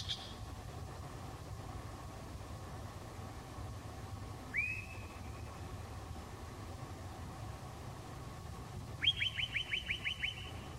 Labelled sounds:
Yellow-breasted Chat (Icteria virens)